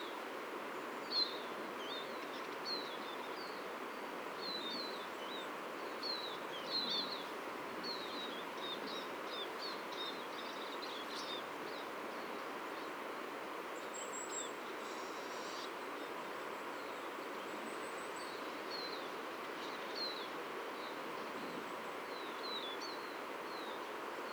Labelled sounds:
Eurasian Siskin (Spinus spinus)